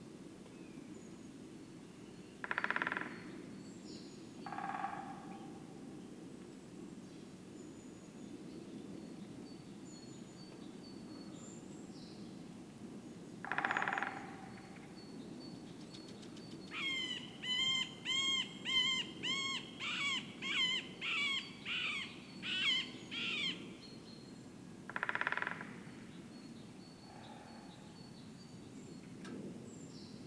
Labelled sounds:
Middle Spotted Woodpecker (Dendrocoptes medius)
- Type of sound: song